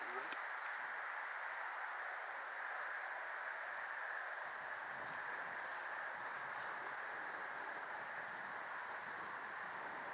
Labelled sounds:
Red-throated Pipit (Anthus cervinus)
- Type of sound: flight call
- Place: Hochfläche östlich Hochdorf an der Enz bei Ludwigsburg, Baden-Württemberg, Germany
- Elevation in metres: 340
- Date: 2015-10-10 12:58
- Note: Calls during migration